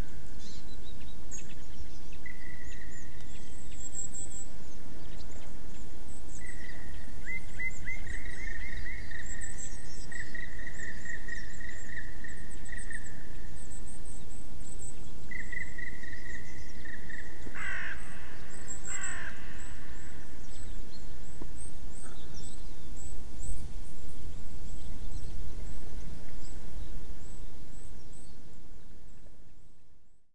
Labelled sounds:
Brambling (Fringilla montifringilla)